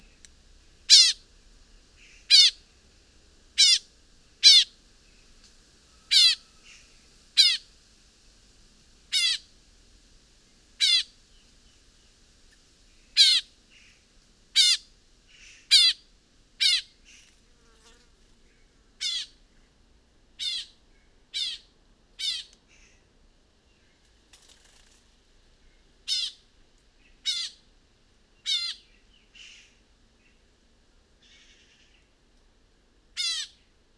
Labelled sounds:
Grey Catbird (Dumetella carolinensis)
- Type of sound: alarm call
- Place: Chemuyil predio el venado Tulum, Quintana Roo, Mexico
- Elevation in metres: 10
- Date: 2018-12-07 10:00
- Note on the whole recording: wildtronics mono amplified wind, response of Owling